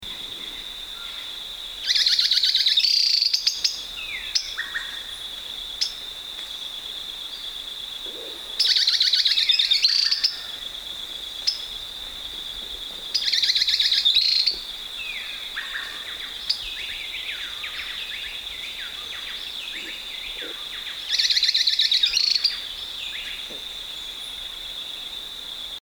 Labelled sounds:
Grey-throated Leaftosser (Sclerurus albigularis)
- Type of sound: call
- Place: Chuchial Valley south of Bermejo, Santa Cruz, Bolivia
- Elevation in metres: 1100
- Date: 2019-09-24 07:04
- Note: used XC505123 recorded only 5 minutes before from the same bird